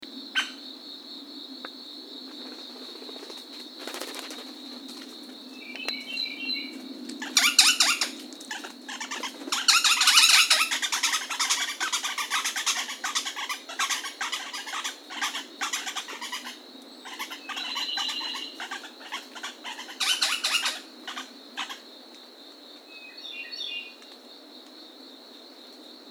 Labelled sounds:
White-backed Woodpecker (Dendrocopos leucotos)
- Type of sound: call
- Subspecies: owstoni
- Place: Yuwandake area, Amami Island, Japan
- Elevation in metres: 550
- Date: 2013-06-16 09:32